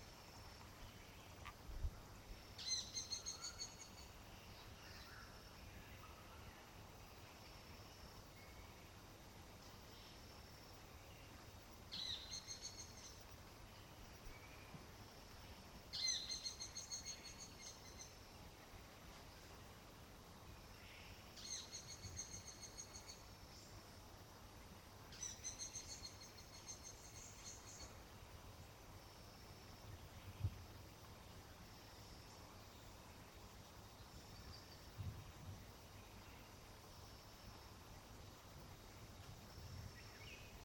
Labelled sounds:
Heart-spotted Woodpecker (Hemicircus canente)
- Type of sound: call, song
- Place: Khao Yai National Park, Nakhon Ratchasima, Thailand
- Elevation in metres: 750
- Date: 2017-07-22 05:31